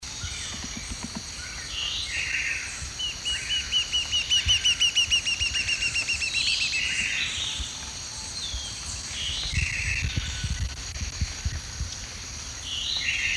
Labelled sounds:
Duida Woodcreeper (Lepidocolaptes duidae)
- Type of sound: song
- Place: Orellana: 'Maxus' road km 37 (27 km SSE Pompeya), Ecuador
- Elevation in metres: 250
- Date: 1994-07-02 06:46